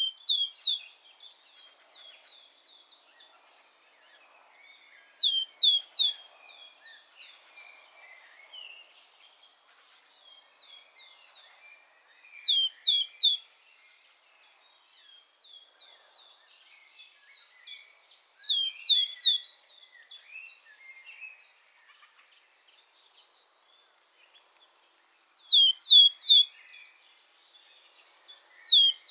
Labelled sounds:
Willow Tit (Poecile montanus)
- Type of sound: song